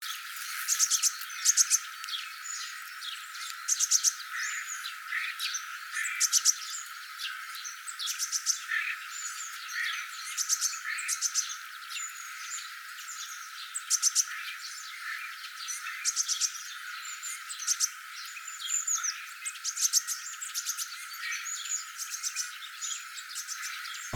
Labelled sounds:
Eurasian Blue Tit (Cyanistes caeruleus)
- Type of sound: call
- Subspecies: orientalis
- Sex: male
- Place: Cheboksary, gorod Cheboksary, Республика Чувашская - Чувашия, Russian Federation
- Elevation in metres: 190
- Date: 2014-03-24 12:00